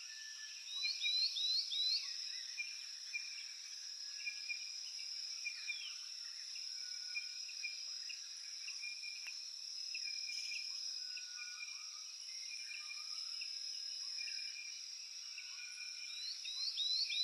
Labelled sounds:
Fraser's Rufous Thrush (Stizorhina fraseri)
- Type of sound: song